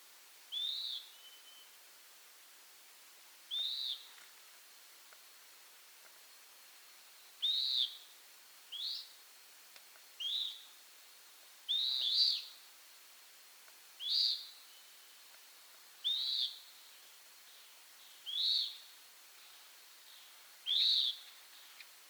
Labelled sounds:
Western Wood Pewee (Contopus sordidulus)
- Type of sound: call